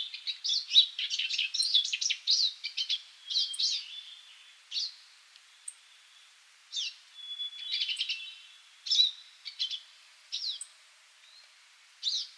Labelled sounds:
Pine Siskin (Spinus pinus)